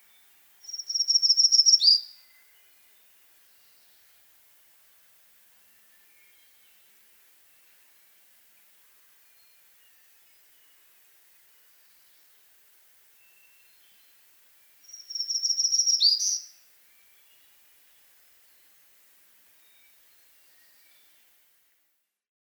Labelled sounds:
Black-throated Green Warbler (Setophaga virens)
- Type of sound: song